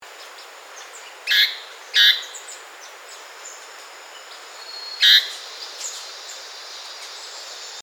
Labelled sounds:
Western Woodhaunter (Automolus virgatus)
- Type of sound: call
- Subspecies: assimilis
- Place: Rio Silanche, Pedro Vicente Maldonado, Pichincha, Ecuador
- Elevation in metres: 400
- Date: 2008-01-14 11:00